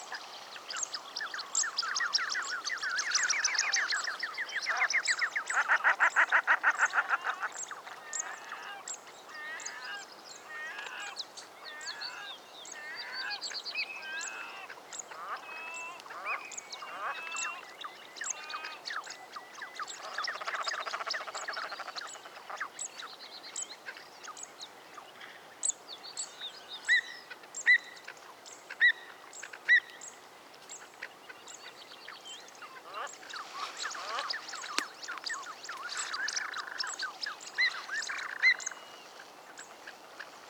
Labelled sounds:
Common Shelduck (Tadorna tadorna)
- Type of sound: call, song
- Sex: female, male
- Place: Arrondissement d'Arles (near Arles), Bouches-du-Rhône, Provence-Alpes-Côte d'Azur, France
- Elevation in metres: 0
- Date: 2023-03-31 08:30